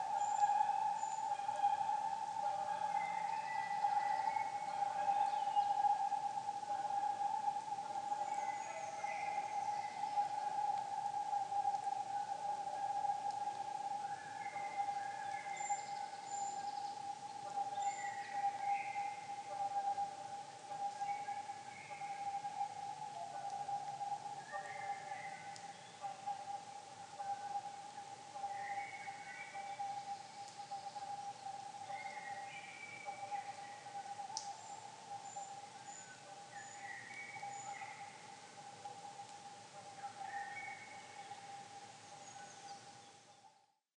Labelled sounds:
Whooper Swan (Cygnus cygnus)
- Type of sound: call